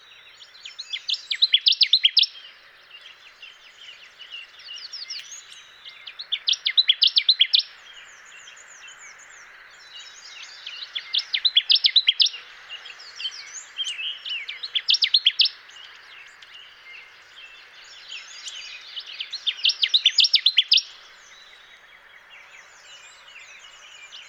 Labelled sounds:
Connecticut Warbler (Oporornis agilis)